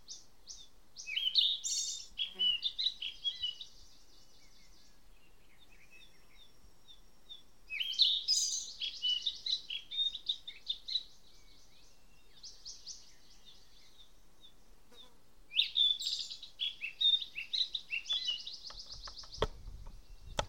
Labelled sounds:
Green-backed Flycatcher (Ficedula elisae)
- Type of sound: song